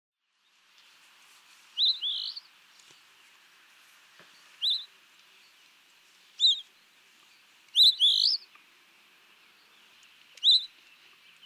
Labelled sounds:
Streaked Rosefinch (Carpodacus rubicilloides)
- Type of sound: song
- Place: Monastery south of Lhasa, China
- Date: 2019-07-23 18:00